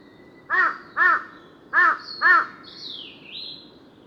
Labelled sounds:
Large-billed Crow (Corvus macrorhynchos)
- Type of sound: call
- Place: Nanheng, Taiwan
- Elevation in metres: 2100
- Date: 2020-06-17 07:00